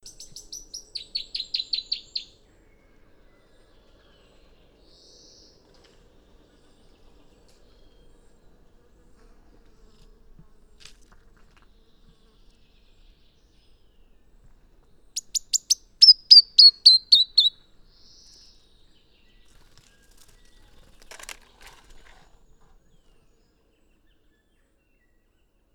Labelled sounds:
North Island Robin (Petroica longipes)
- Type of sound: song
- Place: Pukeatua, Waipa District, Waikato, New Zealand
- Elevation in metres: 460
- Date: 2016-12-13 09:30
- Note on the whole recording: Extremely confiding individual singing inches from hand-held microphone